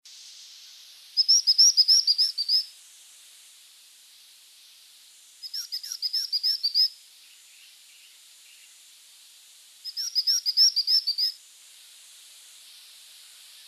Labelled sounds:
White-bibbed Antbird (Myrmoderus loricatus)
- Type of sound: song
- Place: Parque Nacional de Itatiaia, Itatiaia, Rio de Janeiro, Brazil
- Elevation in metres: 1000
- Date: 1995-07-16 9:30